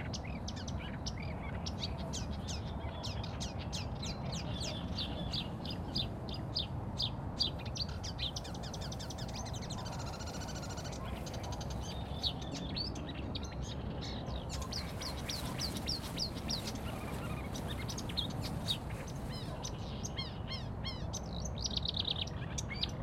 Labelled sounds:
Marsh Warbler (Acrocephalus palustris)
- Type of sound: song